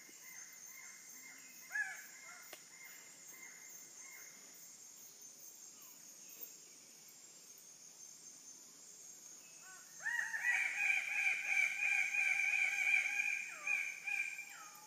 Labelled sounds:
Red Bird-of-paradise (Paradisaea rubra)
- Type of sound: call